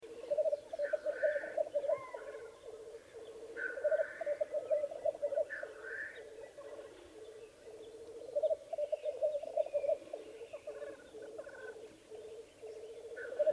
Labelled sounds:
Black Grouse (Lyrurus tetrix)
- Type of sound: lekking/play
- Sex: male
- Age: adult
- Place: Åsnes, Hedmark, Norway
- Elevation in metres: 220
- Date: 2022-05-01 08:36
- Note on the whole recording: About 35 Black grouses lekking on ice cap of a lake